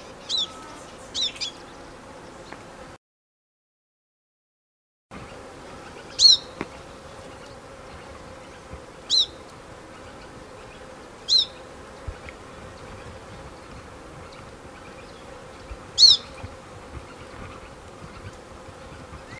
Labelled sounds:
Hooded Siskin (Spinus magellanicus)
- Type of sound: call